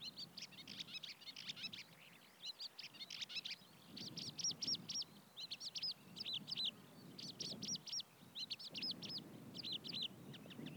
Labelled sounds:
Calandra Lark (Melanocorypha calandra)
- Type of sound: song